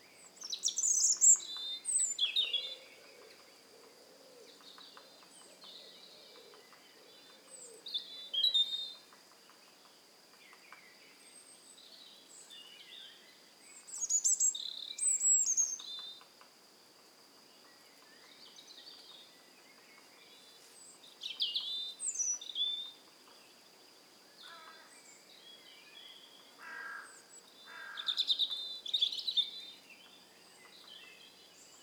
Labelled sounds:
European Robin (Erithacus rubecula)
- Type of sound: song